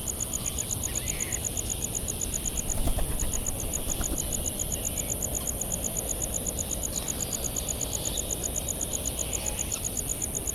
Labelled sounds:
Bonin Petrel (Pterodroma hypoleuca)